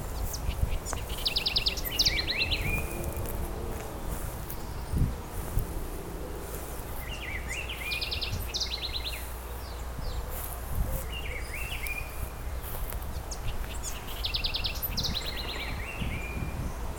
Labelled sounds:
House Wren (Troglodytes aedon)
- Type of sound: song